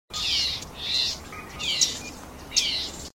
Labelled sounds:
Red-eyed Vireo (Vireo olivaceus)
- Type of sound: call
- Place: La Venta, Honduras
- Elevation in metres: 850
- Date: 2019-04-18 09:30